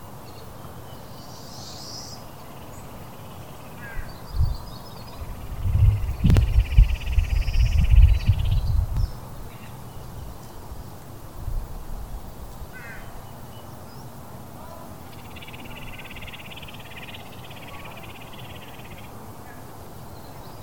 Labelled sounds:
Red-breasted Nuthatch (Sitta canadensis)
- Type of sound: alarm call
- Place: Davis, CA, United States
- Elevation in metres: 20
- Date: 2020-04-08 07:30
- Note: chatter call